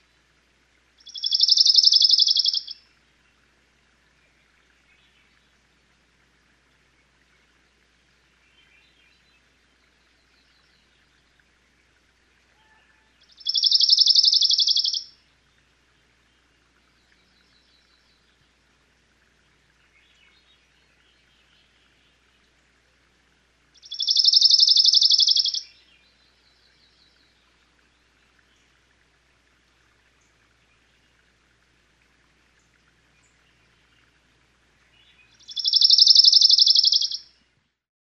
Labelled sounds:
Orange-crowned Warbler (Leiothlypis celata)
- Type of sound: song